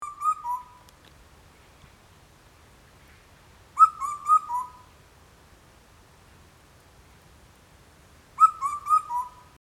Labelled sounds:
Indian Cuckoo (Cuculus micropterus)
- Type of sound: call
- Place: Dalian, China
- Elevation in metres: 20
- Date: 2011-06-08